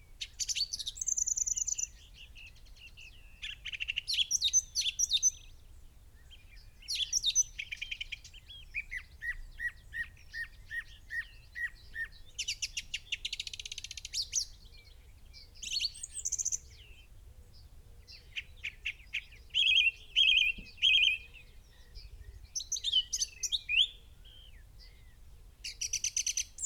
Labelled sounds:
Song Thrush (Turdus philomelos)
- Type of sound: song